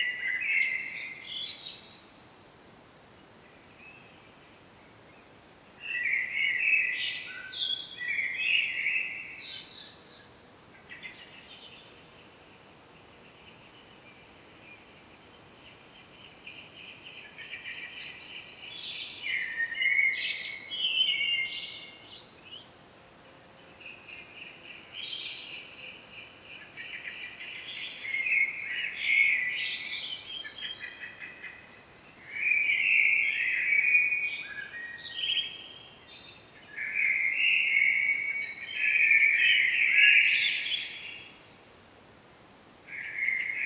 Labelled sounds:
Common Blackbird (Turdus merula)